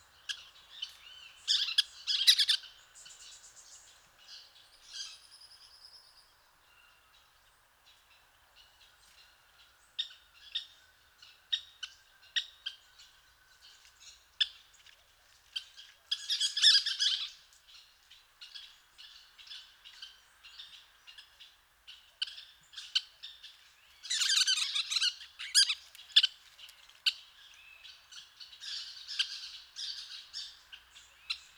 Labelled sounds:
Western Kingbird (Tyrannus verticalis)
- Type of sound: call
- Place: MEX, Oax, oaxaca Jardin Botanico, Mexico
- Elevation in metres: 1600
- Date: 2020-12-27 07:00